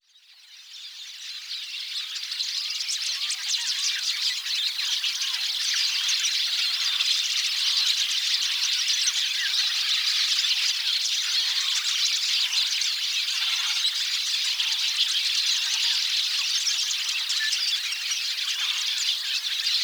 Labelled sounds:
Black-chinned Siskin (Spinus barbatus)
- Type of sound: call
- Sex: female, male
- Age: adult
- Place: Quebrada del Cepillo, Chile
- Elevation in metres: 220
- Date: 2021-08-15 16:30
- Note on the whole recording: ZOOM0001_Tr1 - Jilguero Austral - Winter FLock